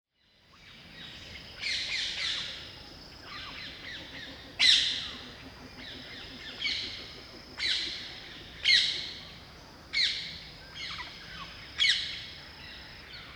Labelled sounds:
Rose-ringed Parakeet (Psittacula krameri)
- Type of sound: call
- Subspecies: borealis
- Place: Bardiya National Park, Bardiya, Lumbini Province, Nepal
- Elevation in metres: 170
- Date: 2023-02-26 07:00